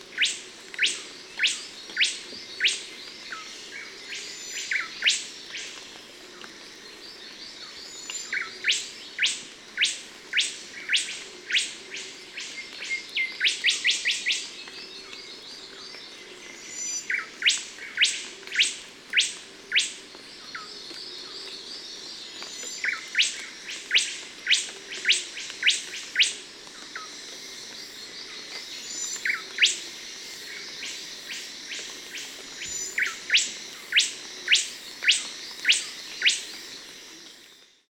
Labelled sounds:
Regent Whistler (Pachycephala schlegelii)
- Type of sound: song